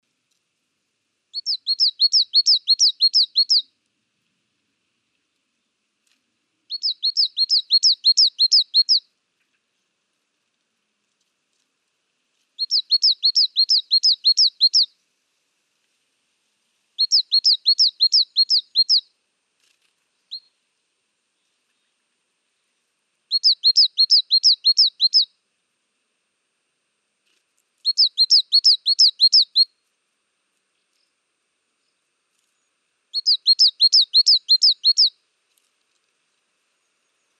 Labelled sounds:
Coal Tit (Periparus ater)
- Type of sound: call, song
- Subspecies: pekinensis
- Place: Lingshan, Mentougou, Beijing Shi, China
- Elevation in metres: 1600
- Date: 2017-11-08 15:30
- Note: Pair of birds present. Part of a longer recording